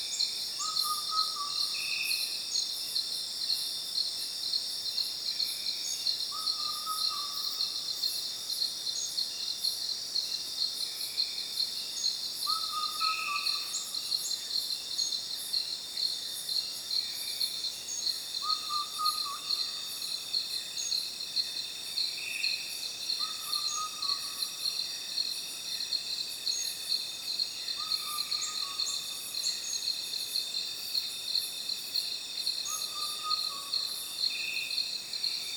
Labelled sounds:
Indian Cuckoo (Cuculus micropterus)
- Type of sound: song
- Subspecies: concretus
- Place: Padang Terap District (near Kuala Nerang), Kedah, Malaysia
- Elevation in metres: 140
- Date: 2023-03-28 03:00
- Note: by night